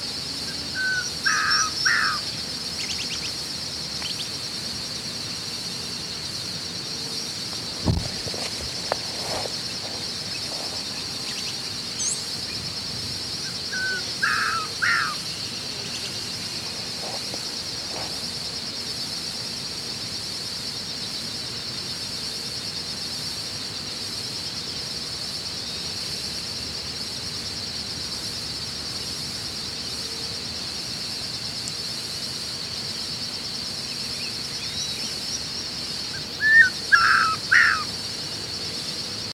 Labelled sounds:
Chestnut-crowned Antpitta (Grallaria ruficapilla)